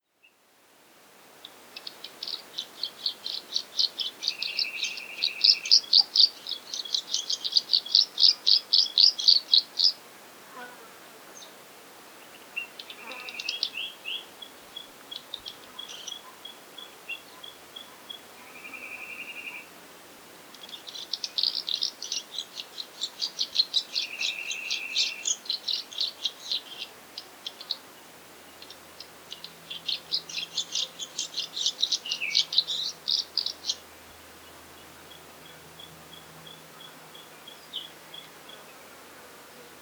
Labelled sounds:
Black-chested Prinia (Prinia flavicans)
- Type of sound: call
- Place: Karee Kloof Private Nature Reserve, Free State, South Africa
- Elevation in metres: 1400
- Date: 2019-01-11 09:59
- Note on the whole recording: Bird calling while foraging under Sweet-thorn Acacia. Amplification Peak -3.0dB, Noise Reduction 12dB, High Pass Filter 300hz 12dB